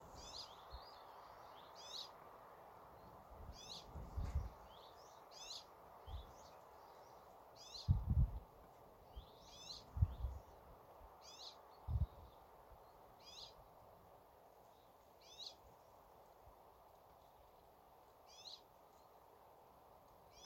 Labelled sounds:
Rock Sparrow (Petronia petronia)
- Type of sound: song
- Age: adult
- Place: Sila National Park, Province of Cosenza, Calabria, Italy
- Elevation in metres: 1600
- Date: 2022-04-15 14:13
- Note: caso-l